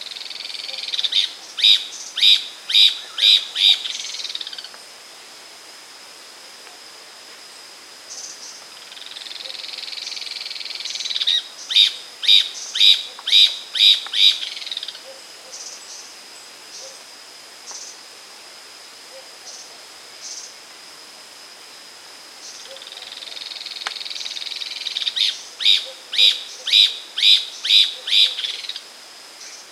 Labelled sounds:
Pale-browed Treehunter (Cichlocolaptes leucophrus)
- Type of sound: song